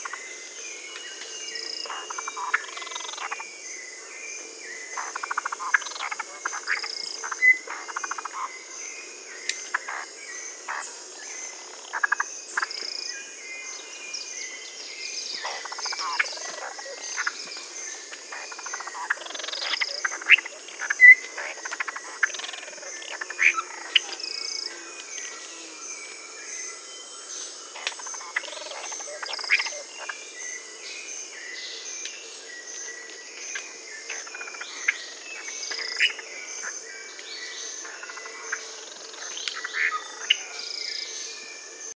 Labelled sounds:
Musician Wren (Cyphorhinus arada)
- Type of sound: call